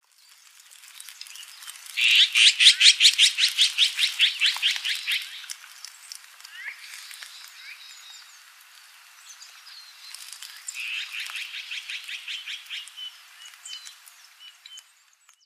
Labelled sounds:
Azure-winged Magpie (Cyanopica cyanus)
- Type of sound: call
- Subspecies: cyanus
- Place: Seocheon, Chungcheongnam-do, South Korea
- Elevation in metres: 10
- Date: 2019-11-01 08:00